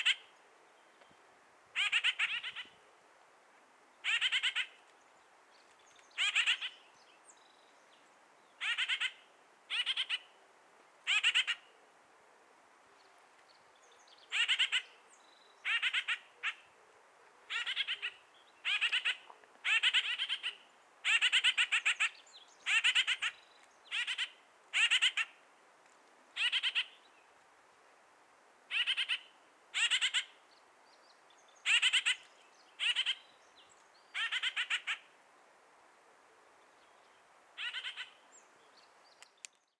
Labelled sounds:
White-winged Grosbeak (Mycerobas carnipes)
- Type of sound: call